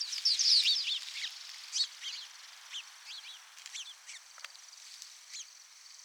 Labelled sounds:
House Sparrow (Passer domesticus)
- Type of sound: flight call
- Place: Gambaiseuil, Yvelines, Île-de-France, France
- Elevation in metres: 150
- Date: 2019-12-31 12:00